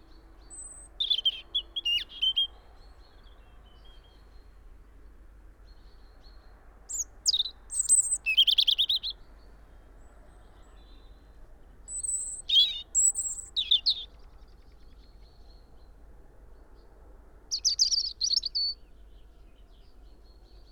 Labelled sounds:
European Robin (Erithacus rubecula)
- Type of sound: song